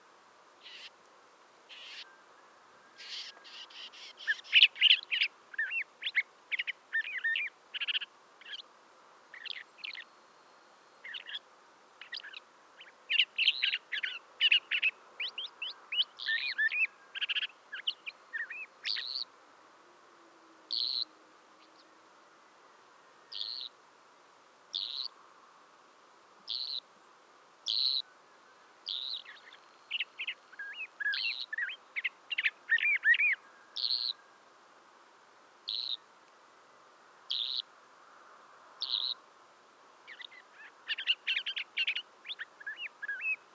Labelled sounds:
Curve-billed Thrasher (Toxostoma curvirostre)